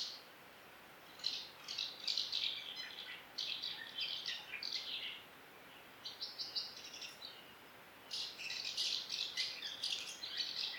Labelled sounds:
Common House Martin (Delichon urbicum)